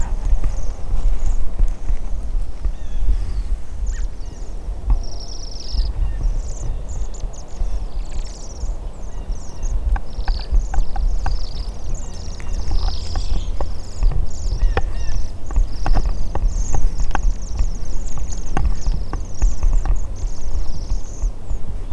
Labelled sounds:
Bohemian Waxwing (Bombycilla garrulus)
- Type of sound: song
- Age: adult
- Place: Fumee Lakes Natural Area, Breitung Township (near Quinnesec), Dickinson County, Michigan, United States
- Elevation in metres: 320
- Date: 2023-11-15 07:30
- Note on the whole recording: Unmodified recording except for generating 1 second silence where noise removed and where two consecutive recordings were joined. Flock of about 25 birds was perched in a bare deciduous tree next to the trail, and they were singing. When part of the flock flew to another tree, there were no flight calls. The remaining birds continued singing. They were restless, and some of the flock returned to the initial tree and they commenced singing. They landed in a cedar tree only briefly, seeming to prefer the bare deciduous trees that line the path. The time was sunrise, temperature 40 degrees F, calm wind. Although I spent about three hours walking around the lakes, they were the only flock of Bohemian Waxwings I encountered. Not observed eating any berries or other food. Reddish undertail coverts on all birds examined. No Cedar Waxwings in the flock or seen elsewhere